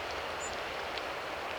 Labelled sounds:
European Robin (Erithacus rubecula)
- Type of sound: nocturnal flight call
- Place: Île-de-Sein, Finistère, Bretagne, France
- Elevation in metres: 0
- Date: 2020-09-01 01:00